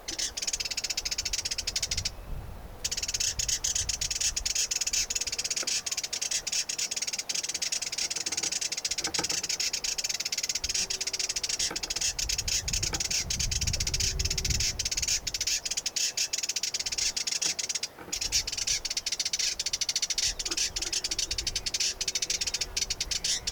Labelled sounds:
Sardinian Warbler (Curruca melanocephala)
- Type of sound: call